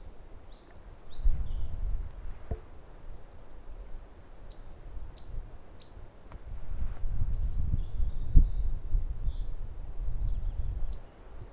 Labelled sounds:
Coal Tit (Periparus ater)
- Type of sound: song